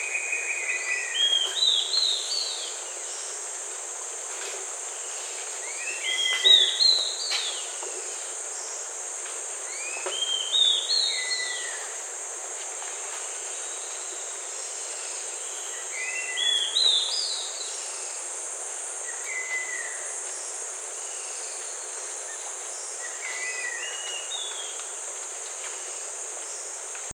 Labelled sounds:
Olivaceous Woodcreeper (Sittasomus griseicapillus)
- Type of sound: call